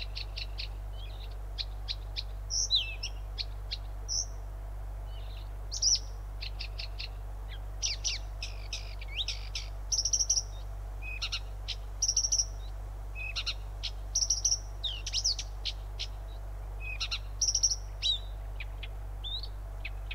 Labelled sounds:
Blyth's Reed Warbler (Acrocephalus dumetorum)